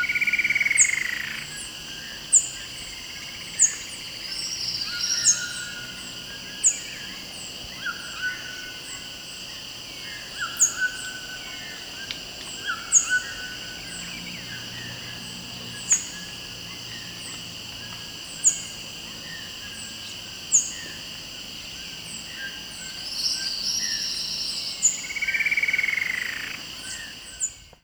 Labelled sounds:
Spot-backed Antwren (Herpsilochmus dorsimaculatus)
- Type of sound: song